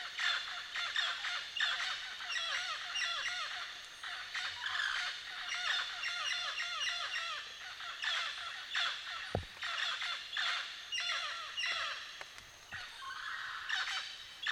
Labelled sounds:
Southern Mealy Amazon (Amazona farinosa)